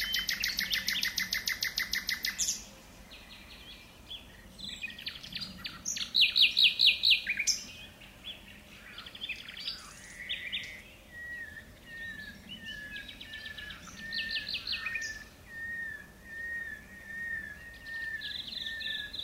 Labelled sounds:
Common Nightingale (Luscinia megarhynchos)
- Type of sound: call